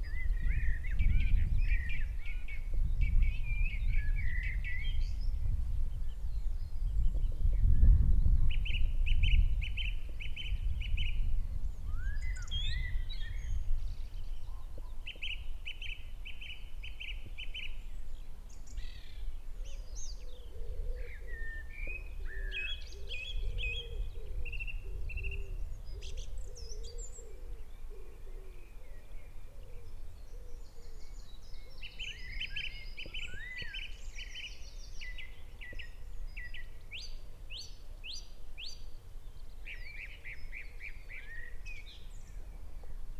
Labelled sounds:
Song Thrush (Turdus philomelos)
- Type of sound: song